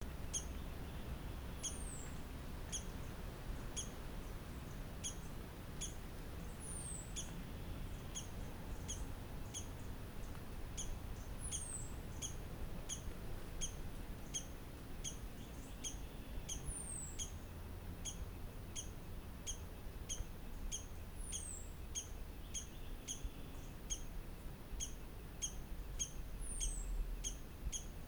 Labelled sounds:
White-bellied Mountaingem (Lampornis hemileucus)
- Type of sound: song
- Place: Fortuna Forest Reserve, Chiriquí, Panama
- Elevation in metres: 1000
- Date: 2017-04-29 08:39